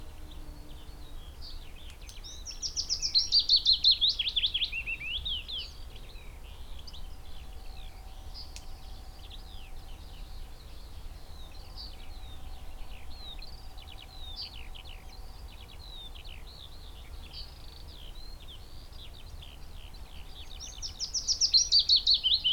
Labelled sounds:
Willow Warbler (Phylloscopus trochilus)
- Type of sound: song
- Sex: male
- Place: Ryedale (near West Lutton), North Yorkshire, England, United Kingdom
- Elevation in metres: 100
- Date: 2011-04-21 06:12